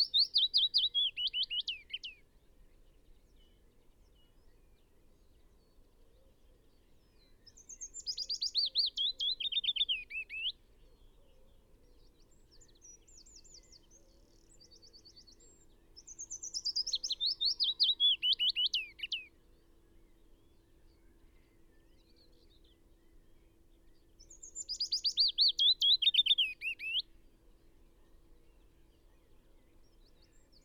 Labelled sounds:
Willow Warbler (Phylloscopus trochilus)
- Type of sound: song